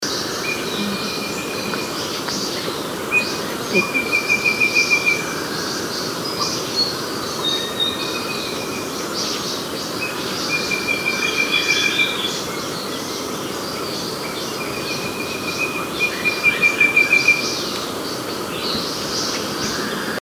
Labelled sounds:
Rufous-capped Babbler (Cyanoderma ruficeps)
- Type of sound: song
- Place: Below Bompu Camp Eagles Nest at 1200 m, India
- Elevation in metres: 1300
- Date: 2019-04-23 13:30